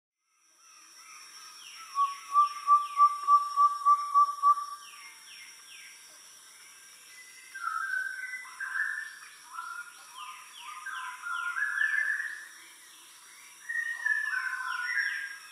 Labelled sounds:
Black-throated Babbler (Stachyris nigricollis)